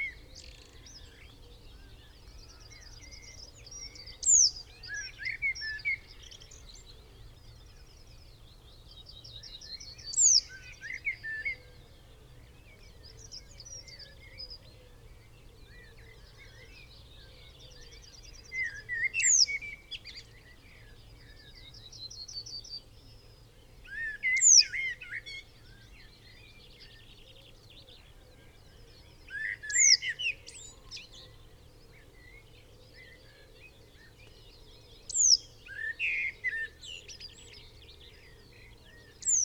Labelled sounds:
Western Yellow Wagtail (Motacilla flava)